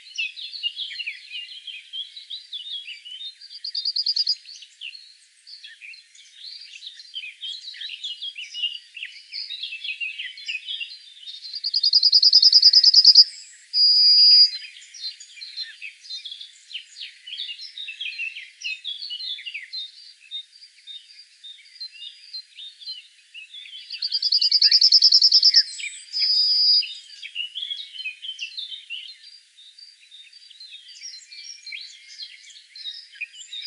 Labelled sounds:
Yellowhammer (Emberiza citrinella)
- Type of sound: song